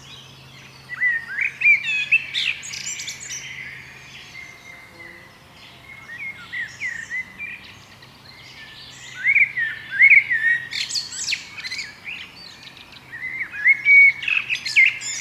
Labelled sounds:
Common Blackbird (Turdus merula)
- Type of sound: song